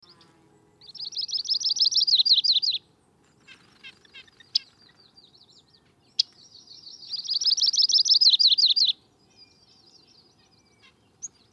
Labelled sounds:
Myrtle Warbler (Setophaga coronata)
- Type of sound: song
- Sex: male
- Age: adult
- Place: Miller State Park (near Peterborough), Hillsborough County, New Hampshire, United States
- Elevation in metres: 460
- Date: 2020-07-16 09:30